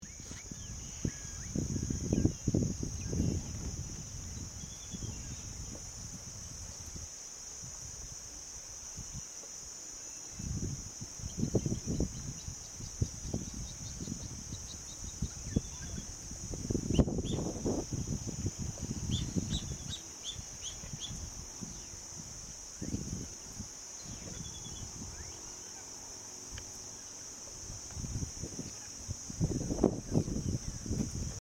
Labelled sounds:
Grey-breasted Crake (Laterallus exilis)
- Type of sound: call
- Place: Parque Arqueológico Los Naranjos, Lago Yojoa, Santa Cruz de Yojoa, Cortés, Honduras
- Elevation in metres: 650
- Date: 2014-02-09 09:00